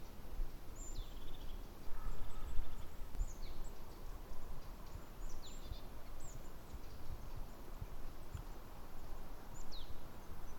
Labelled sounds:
European Crested Tit (Lophophanes cristatus)
- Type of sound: call, song
- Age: adult
- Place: Region Hannover (near Uetze), Niedersachsen, Germany
- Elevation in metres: 55
- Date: 2021-01-23 13:00